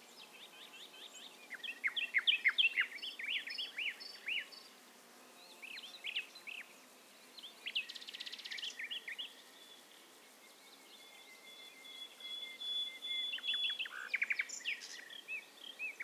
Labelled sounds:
Common Nightingale (Luscinia megarhynchos)
- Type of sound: song